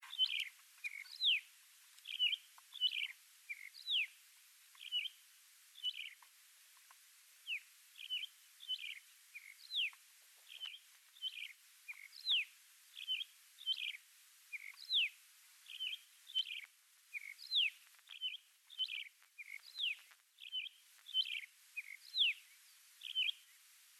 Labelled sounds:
Desert Lark (Ammomanes deserti)
- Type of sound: song
- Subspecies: iranica
- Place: Shahrud, Semnan Province, Iran
- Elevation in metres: 1100
- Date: 2019-04-29 10:30